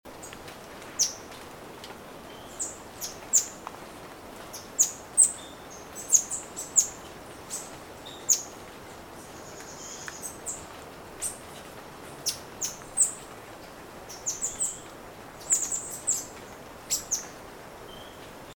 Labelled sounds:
Golden Tanager (Tangara arthus)
- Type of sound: call, subsong
- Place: Pava Negra Nature Reserve - Florencia, Caquetá., Colombia
- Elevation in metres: 1400
- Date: 2021-07-08 03:00